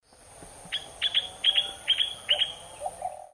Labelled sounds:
White-browed Bulbul (Pycnonotus luteolus)
- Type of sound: call
- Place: Ernakulam, Kerala, India
- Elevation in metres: 110
- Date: 2016-09-18 08:00
- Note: bird seen during the last visit